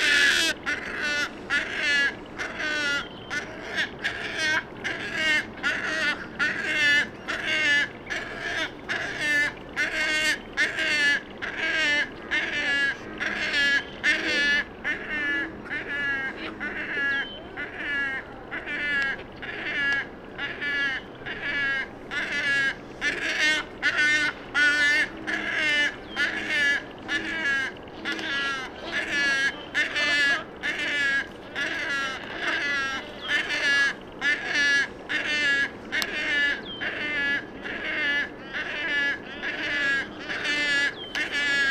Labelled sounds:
Wood Stork (Mycteria americana)
- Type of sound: call